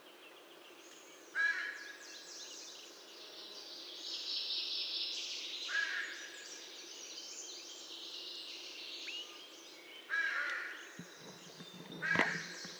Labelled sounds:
American Crow (Corvus brachyrhynchos)
- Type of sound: call